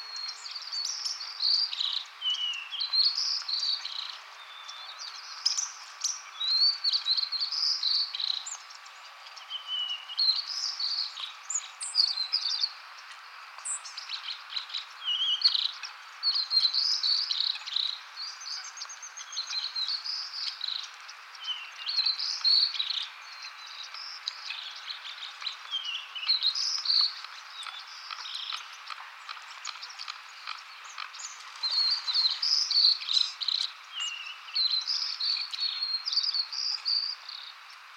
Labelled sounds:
White-crowned Sparrow (Zonotrichia leucophrys)
- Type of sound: song